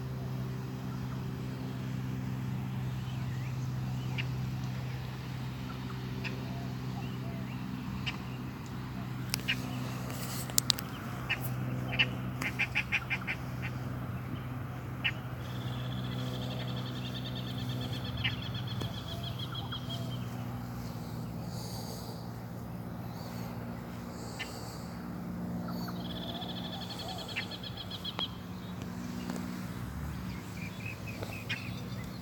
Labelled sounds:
Oriental Dollarbird (Eurystomus orientalis)
- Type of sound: call